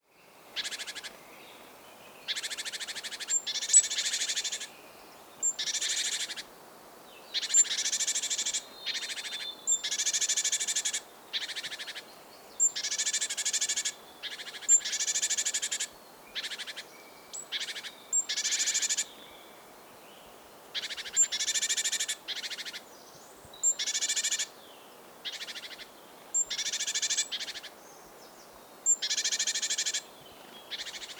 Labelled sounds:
Great Tit (Parus major)
- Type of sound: alarm call
- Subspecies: major
- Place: Montirat, Tarn, Occitanie, France
- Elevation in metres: 420
- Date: 2017-02-25 18:30
- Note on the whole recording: High-pass filtered (200Hz, 6dB)